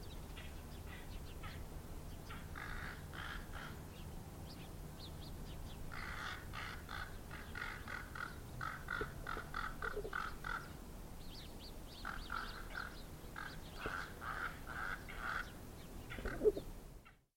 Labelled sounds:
Brown-necked Raven (Corvus ruficollis)
- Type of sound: call